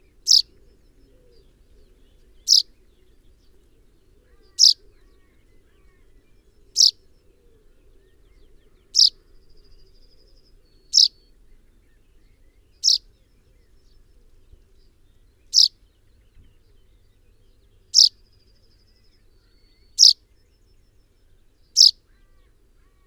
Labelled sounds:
Common Chaffinch (Fringilla coelebs)